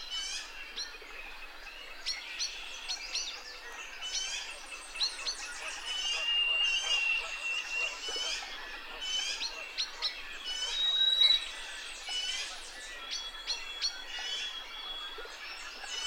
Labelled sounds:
Harris's Sparrow (Zonotrichia querula)